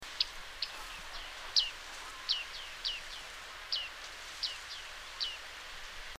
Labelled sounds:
Bearded Reedling (Panurus biarmicus)
- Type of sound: call
- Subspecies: biarmicus
- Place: Gmina Stegna (near Gdańsk), Gdańsk, Pomeranian Voivodeship, Poland
- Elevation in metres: 0
- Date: 2014-10-05 10:00
- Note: Two types of call - bird moving in the reeds - in natural environment and sound level